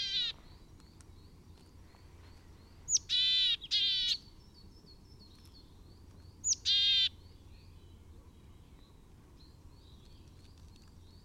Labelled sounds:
Willow Tit (Poecile montanus)
- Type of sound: call